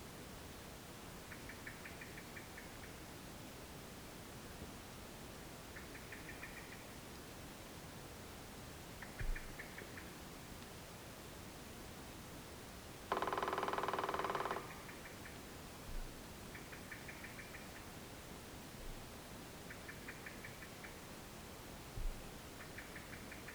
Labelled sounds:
Grey-headed Woodpecker (Picus canus)
- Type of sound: drumming